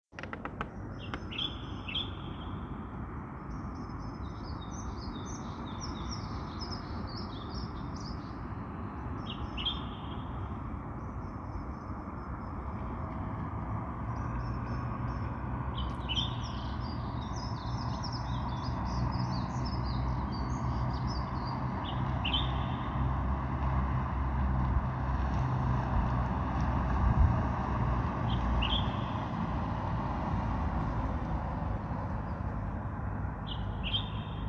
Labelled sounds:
Dunnock (Prunella modularis)
- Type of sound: song
- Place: Agadir, Morocco
- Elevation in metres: 30
- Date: 2024-01-26 08:00
- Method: in the hand
- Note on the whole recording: There are two birds singing on the recording and the second (mysterious) one can be heard after the bulbul. The recording was made early and it was still dark. There were a lot buildings , but the birds were singing from the bushes